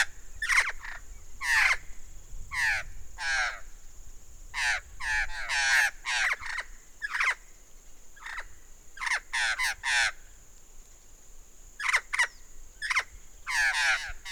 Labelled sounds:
Australian Magpie (Gymnorhina tibicen)